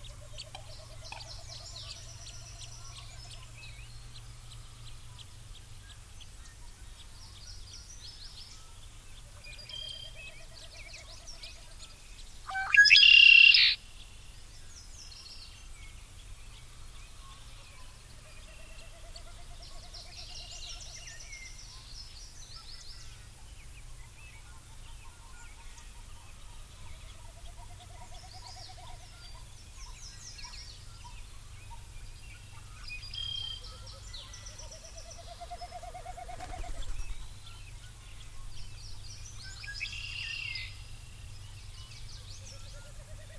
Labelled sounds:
Red-winged Blackbird (Agelaius phoeniceus)